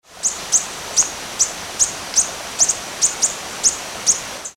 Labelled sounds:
Violet-tailed Sylph (Aglaiocercus coelestis)
- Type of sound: call
- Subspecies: coelestis
- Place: Pichincha: Sarapullo Alto, Ecuador
- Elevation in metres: 1900
- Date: 1998-03-29